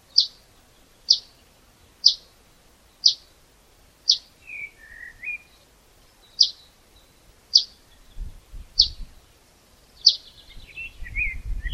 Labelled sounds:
Eastern Bonelli's Warbler (Phylloscopus orientalis)